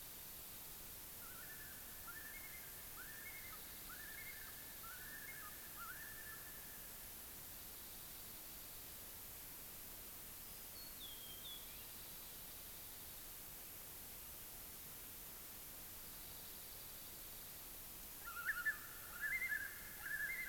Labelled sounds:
Common Loon (Gavia immer)
- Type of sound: song
- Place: Division No. 18, Unorganized (near Pinehouse), Division No. 18, Saskatchewan, Canada
- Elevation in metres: 460
- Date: 2018-06-21 02:49
- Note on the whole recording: At Saskatchewan Breeding Bird Atlas point count location 13VEE38 - 109. Longer recording available from recordist